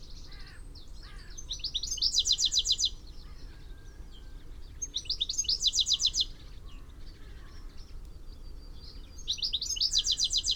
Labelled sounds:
European Goldfinch (Carduelis carduelis)